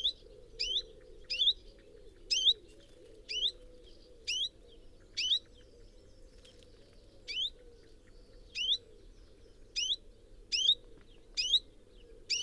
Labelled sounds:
Common Chiffchaff (Phylloscopus collybita)
- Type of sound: call